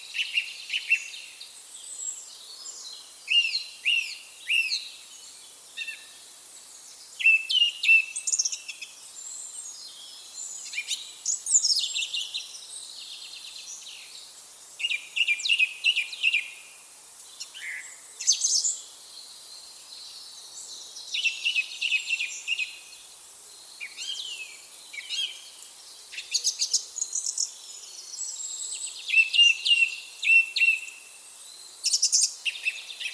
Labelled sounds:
Song Thrush (Turdus philomelos)
- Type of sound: song